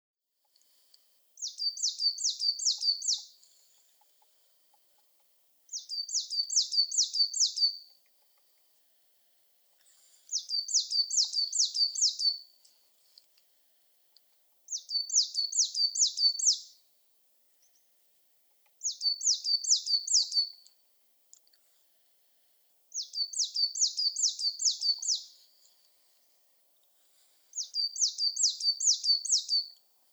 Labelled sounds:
Coal Tit (Periparus ater)
- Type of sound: song
- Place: Stange, Hedmark, Norway
- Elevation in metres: 150
- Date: 2018-02-04 12:40
- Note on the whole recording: Recorded on a sunny but very cold winterday ( -22 °C )